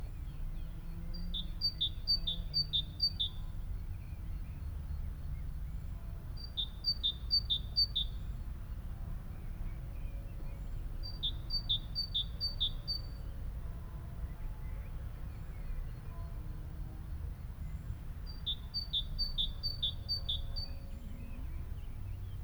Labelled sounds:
Great Tit (Parus major)
- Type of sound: song
- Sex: male
- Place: Brenzone (near Brenzone sul Garda), Provincia di Verona, Veneto, Italy
- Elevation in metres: 160
- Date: 2017-03-18 16:35